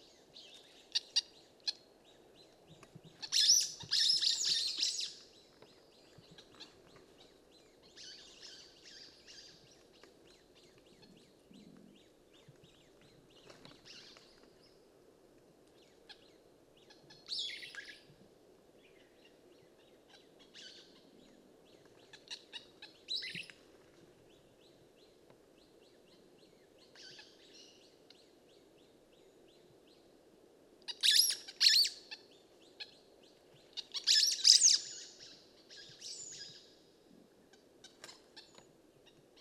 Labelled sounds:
Sulphur-bellied Flycatcher (Myiodynastes luteiventris)
- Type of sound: call